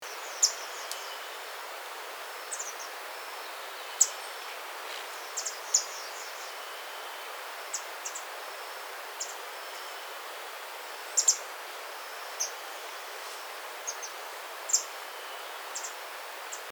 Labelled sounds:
Handsome Flycatcher (Nephelomyias pulcher)
- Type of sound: call
- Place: Road to San Jose del Palmar, Serrania de las Paraguas, Choco, Colombia
- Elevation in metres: 1800
- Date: 2008-07-31 13:20